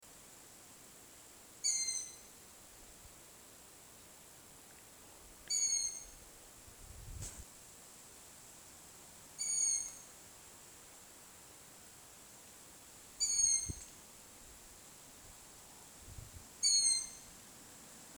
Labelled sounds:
Long-eared Owl (Asio otus)
- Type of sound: begging call
- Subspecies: otus
- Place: Haren, Haren, Groningen, Netherlands
- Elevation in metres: 0
- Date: 2012-08-01 00:00
- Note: Recorded with mobile phone on the way home from the pub